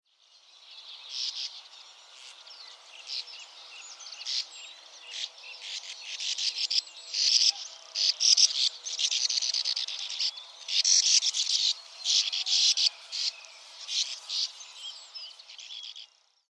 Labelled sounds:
Sand Martin (Riparia riparia)
- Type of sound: call, flight call
- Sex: female, male
- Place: Embalse da Fervenza, Brandomil, Zas, Galicia, Spain
- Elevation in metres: 280
- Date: 2023-04-07 10:00
- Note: Calls around colony entrance holes